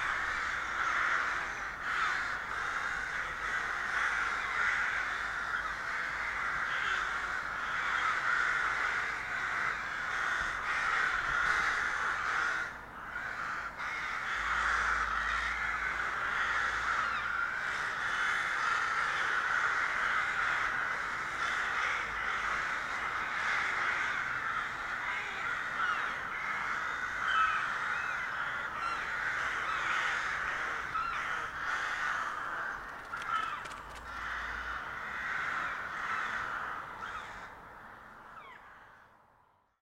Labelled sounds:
Rook (Corvus frugilegus)
- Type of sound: call